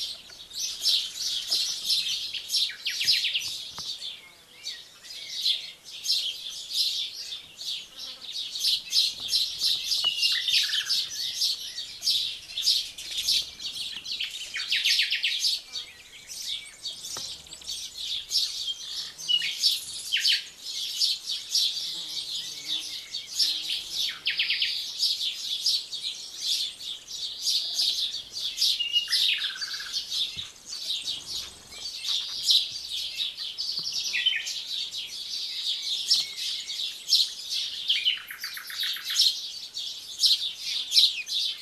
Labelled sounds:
House Sparrow (Passer domesticus)